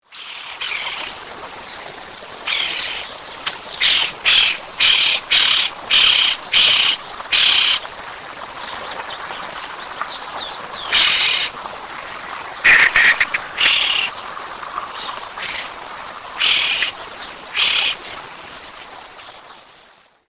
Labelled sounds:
Black-capped Donacobius (Donacobius atricapilla)
- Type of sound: call
- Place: Paiva Lake, Mariana MG, Brazil
- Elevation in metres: 730
- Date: 2008-01-19 7:55
- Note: Alert calls